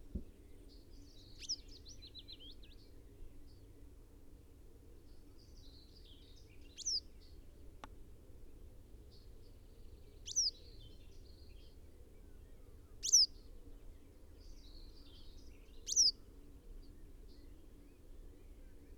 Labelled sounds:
Western Yellow Wagtail (Motacilla flava)